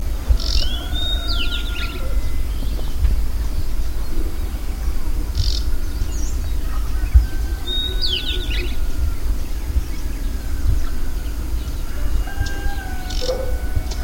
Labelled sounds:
Taiga Flycatcher (Ficedula albicilla)
- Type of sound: call
- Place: Guangxi province, Yizhou, Beishanzhen, Shanli, China
- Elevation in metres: 240
- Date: 2011-04-17